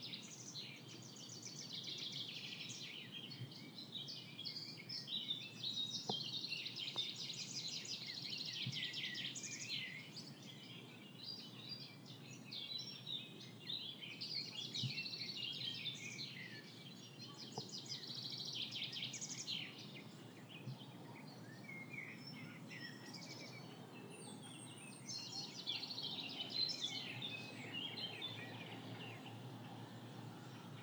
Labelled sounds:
Eurasian Blackcap (Sylvia atricapilla)